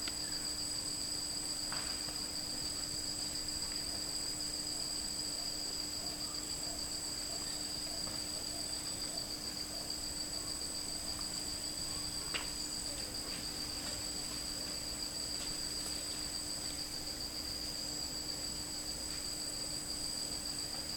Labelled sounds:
Scarlet-crowned Barbet (Capito aurovirens)